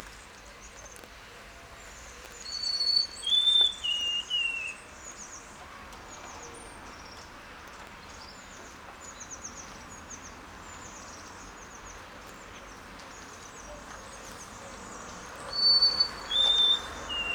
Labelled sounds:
White-throated Sparrow (Zonotrichia albicollis)
- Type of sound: song
- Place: Vallès Occidental (near Sant Cugat del Vallès), Barcelona, Catalunya, Spain
- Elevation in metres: 140
- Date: 2024-03-16 10:30